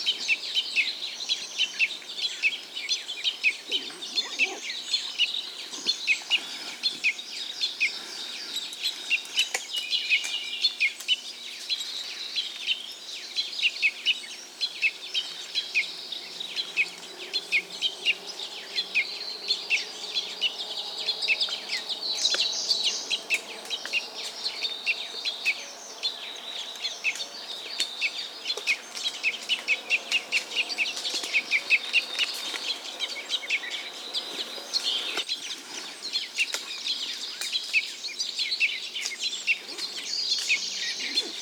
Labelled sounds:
Red Crossbill (Loxia curvirostra)
- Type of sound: alarm call, call, flight call
- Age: juvenile
- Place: Bol'shaya Rechka, Irkutsky District, Irkutskaya oblast', Russian Federation
- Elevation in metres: 460
- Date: 2019-06-18 11:00